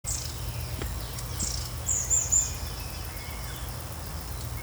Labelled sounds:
Long-tailed Tit (Aegithalos caudatus)
- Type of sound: alarm call
- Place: Schleswig-Holstein (near Kronshagen), Schleswig-Holstein, Germany
- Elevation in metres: 30
- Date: 2017-04-26 10:00
- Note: A Wryneck in the far background